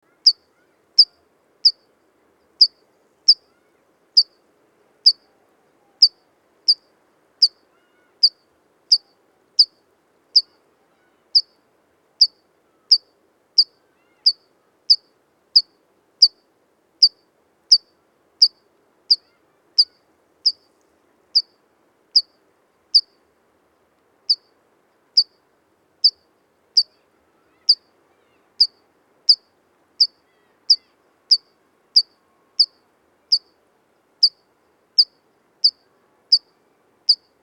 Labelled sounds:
European Rock Pipit (Anthus petrosus)
- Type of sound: territorial call
- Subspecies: petrosus
- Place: Penvénan, Cotes-d'Armor, Brittany, France
- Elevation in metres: 0
- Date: 2012-07-25 16:30
- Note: Call generally uttered when a bird is established on a territory, with a nest already constructed